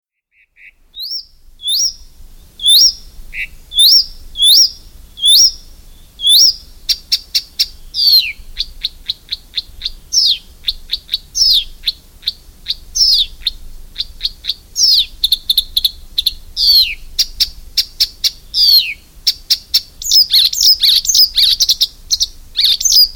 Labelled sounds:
Blyth's Reed Warbler (Acrocephalus dumetorum)
- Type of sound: song
- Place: Eksjö, Jönköping County, Sweden
- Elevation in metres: 5
- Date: 2010-06-15 02:00